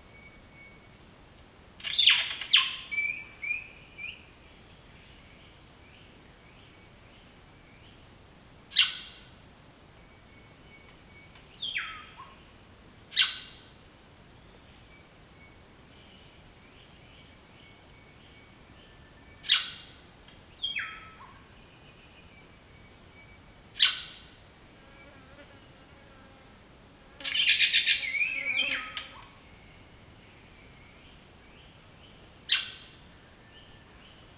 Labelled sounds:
Tooth-billed Bowerbird (Scenopoeetes dentirostris)
- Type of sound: song